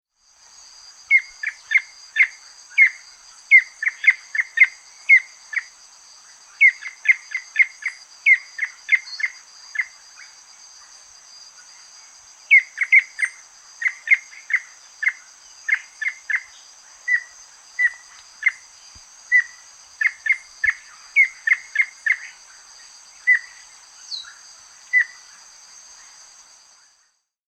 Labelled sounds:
Black-and-white Antbird (Myrmochanes hemileucus)